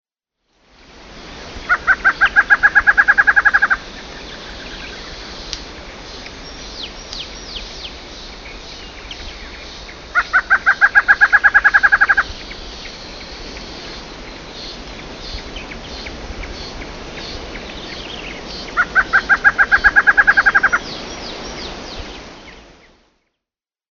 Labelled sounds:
Planalto Slaty Antshrike (Thamnophilus pelzelni)
- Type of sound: song
- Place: Gentio do Ouro, Bahia., Brazil
- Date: 2010-12-10 12:29